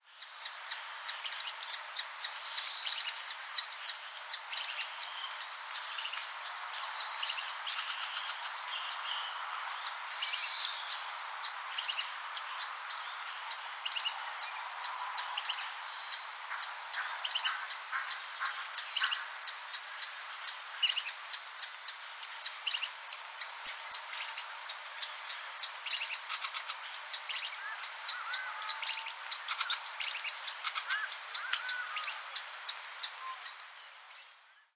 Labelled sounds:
Malachite Kingfisher (Corythornis cristatus)
- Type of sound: call
- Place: Port Alfred, Eastern Cape, South Africa
- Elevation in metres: 0
- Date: 2018-03-04 15:59
- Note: Two birds calling from a low bush over a pond